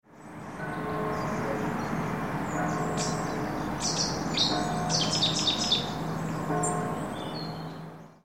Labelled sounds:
Cetti's Warbler (Cettia cetti)
- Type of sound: song
- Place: Sisalde, Ames, A Coruña, Galicia, Spain
- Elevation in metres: 30
- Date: 2020-10-18 11:00